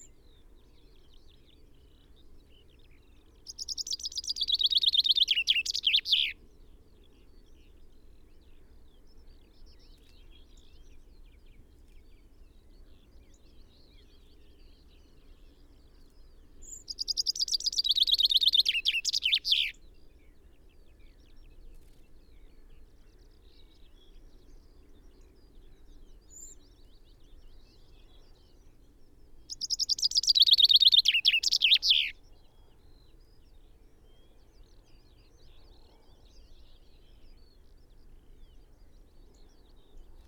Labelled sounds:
Common Chaffinch (Fringilla coelebs)